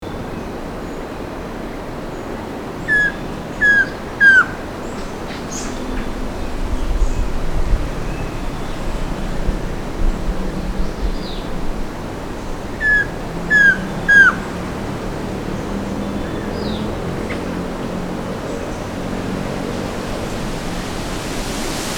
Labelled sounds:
Collared Trogon (Trogon collaris)
- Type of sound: song
- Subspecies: aurantiiventris
- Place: Children's Eternal Rain Forest Bajo del Tigre, Costa Rica
- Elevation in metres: 1400
- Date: 2014-07-26 08:00